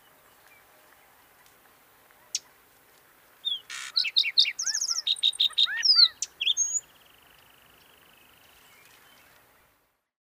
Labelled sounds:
Lark Sparrow (Chondestes grammacus)
- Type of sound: song